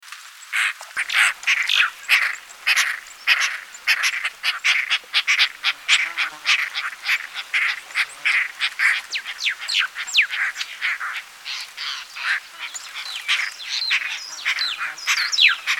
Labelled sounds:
Lilac-breasted Roller (Coracias caudatus)
- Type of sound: call
- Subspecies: caudatus
- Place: Liwonde NP southern area, Machinga, Southern Region, Malawi
- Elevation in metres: 480
- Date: 2015-12-06 09:15